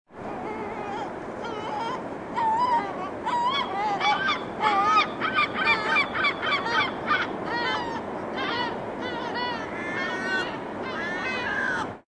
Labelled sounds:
Yellow-legged Gull (Larus michahellis)
- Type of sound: song
- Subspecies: atlantis
- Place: Montaña Clara, Lanzarote, Las Palmas, Canary Islands, Spain
- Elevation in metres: 200
- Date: 2020-01-21 05:00